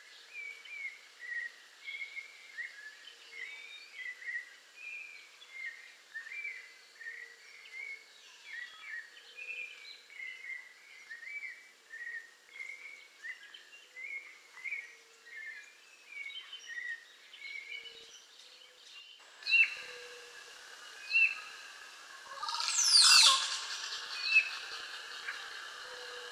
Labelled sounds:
Hauxwell's Thrush (Turdus hauxwelli)